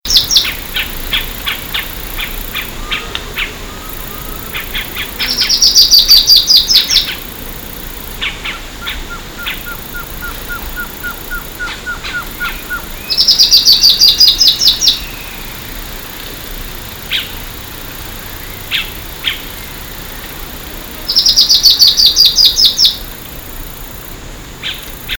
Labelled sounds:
Black-throated Antbird (Myrmophylax atrothorax)
- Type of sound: song
- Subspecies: melanura
- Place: Guarayos, Departamento de Santa Cruz, Bolivia
- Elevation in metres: 260
- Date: 2017-04-01 08:30